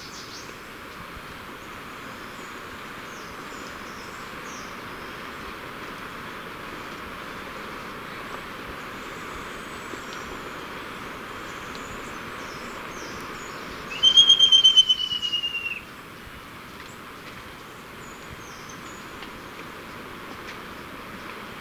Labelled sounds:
Slaty-crowned Antpitta (Grallaricula nana)
- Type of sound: song